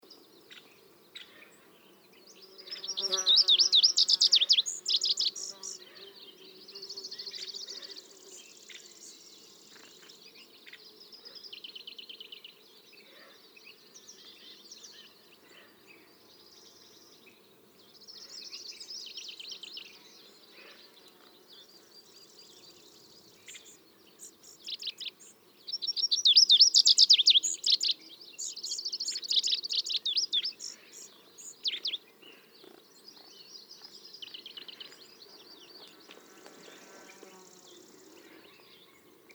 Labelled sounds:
Rufous-crowned Sparrow (Aimophila ruficeps)
- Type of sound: song
- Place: Sand Creek Road, Colusa County, California, United States
- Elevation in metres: 240
- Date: 2017-04-14 08:53